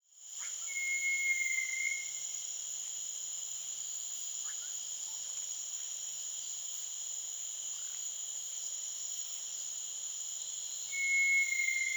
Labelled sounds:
Little Tinamou (Crypturellus soui)
- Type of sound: song
- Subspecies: albigularis
- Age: adult
- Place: Camacan, Bahia, Brazil
- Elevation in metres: 190
- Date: 2021-07-17 15:00